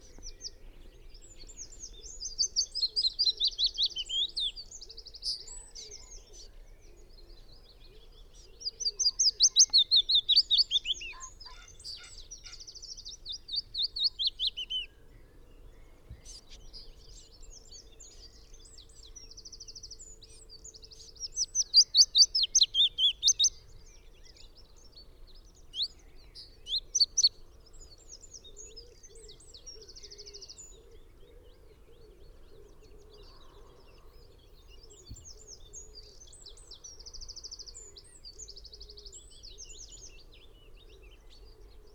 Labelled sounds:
Willow Warbler (Phylloscopus trochilus)
- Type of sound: call, song
- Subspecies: trochilus
- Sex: male
- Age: adult
- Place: Ryedale District, (near West Lutton), North Yorkshire, England, United Kingdom
- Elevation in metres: 100
- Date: 2020-04-12 07:02
- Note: Willow warbler song ... call ... dpa 4060s in parabolic to MixPre3 ... not filtered ... background noise